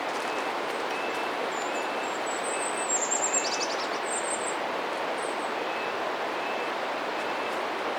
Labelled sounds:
Golden-crowned Kinglet (Regulus satrapa)
- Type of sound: call, song
- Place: Peaceful Valley - Camp Dick, Colorado, United States
- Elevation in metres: 2800
- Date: 2018-06-07 12:15
- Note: Bird was half way up in a Sub-alpine Fir. 1 song and several calls